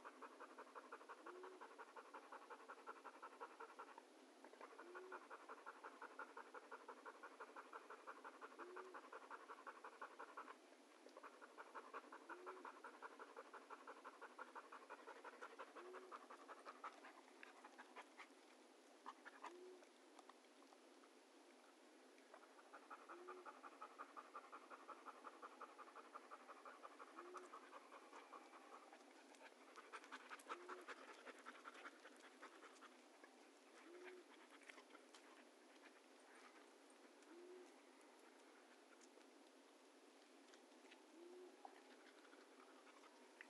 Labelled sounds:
Long-eared Owl (Asio otus)
- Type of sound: song